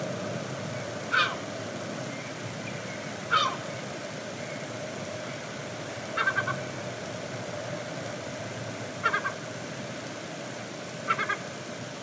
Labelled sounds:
European Herring Gull (Larus argentatus)
- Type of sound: call
- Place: Home, Highland Council, Scotland, United Kingdom
- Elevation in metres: 70
- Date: 2020-04-25 23:00